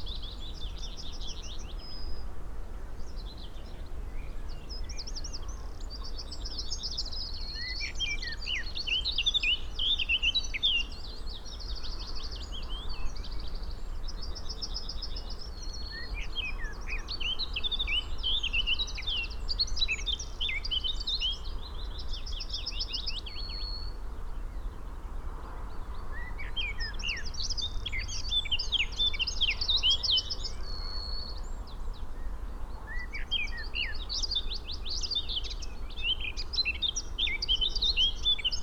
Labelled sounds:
Eurasian Blackcap (Sylvia atricapilla)
- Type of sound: song